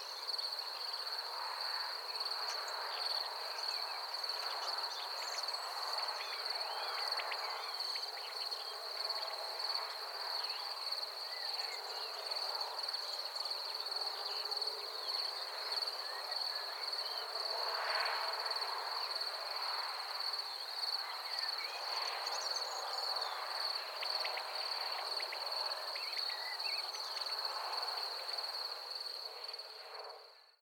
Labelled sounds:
Common Quail (Coturnix coturnix)
- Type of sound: song